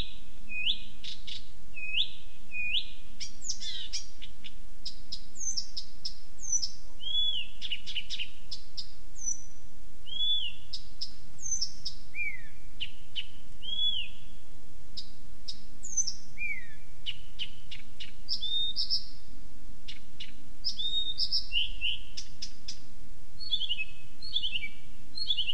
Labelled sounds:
Blyth's Reed Warbler (Acrocephalus dumetorum)
- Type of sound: song